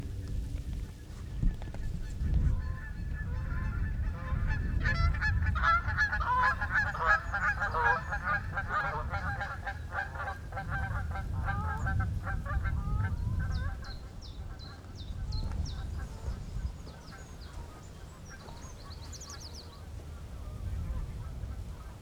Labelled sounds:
Canada Goose (Branta canadensis)
- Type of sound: flight call
- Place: RSPB Otmoor -- First Screen, Oxfordshire, England, United Kingdom
- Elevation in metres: 60
- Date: 2022-04-10 15:27
- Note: Two birds flying from a flooded field towards a reedbed with ponds. No edits